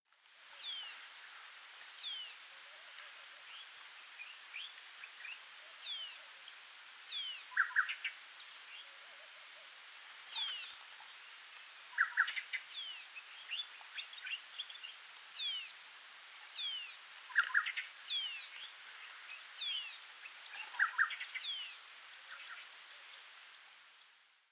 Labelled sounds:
Black-rumped Waxbill (Estrilda troglodytes)
- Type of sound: call
- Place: Kati, Koulikoro, Mali
- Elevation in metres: 550
- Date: 2018-10-28 09:30